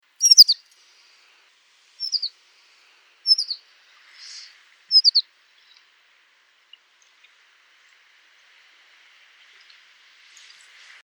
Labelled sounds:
Horned Lark (Eremophila alpestris)
- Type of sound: call
- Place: Voorhaven, Zeebrugge, West-Vlaanderen, Belgium
- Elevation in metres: 0
- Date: 2016-10-08